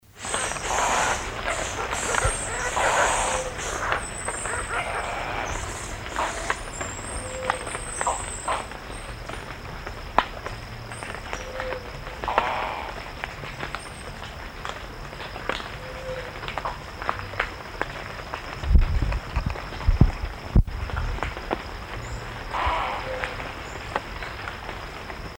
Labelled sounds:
Greater Ani (Crotophaga major)
- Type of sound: call
- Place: Finca La Pradera, Parroquia Remolinos, Municipio Puerto Lopez, Meta, Colombia
- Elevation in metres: 400
- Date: 2000-04-18